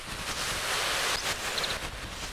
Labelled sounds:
Lapland Longspur (Calcarius lapponicus)
- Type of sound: flight call
- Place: Ribe, Esbjerg Municipality, Region of Southern Denmark, Denmark
- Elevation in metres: 0
- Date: 2020-10-03 09:30